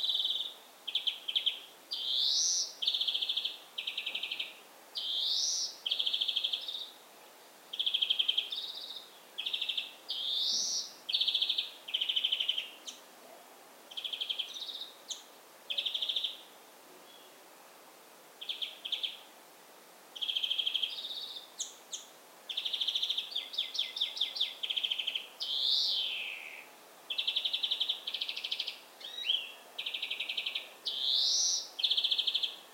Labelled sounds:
European Greenfinch (Chloris chloris)
- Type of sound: song